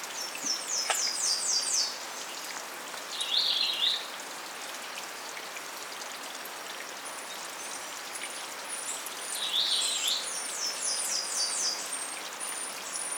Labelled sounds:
Olive-striped Flycatcher (Mionectes olivaceus)
- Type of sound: song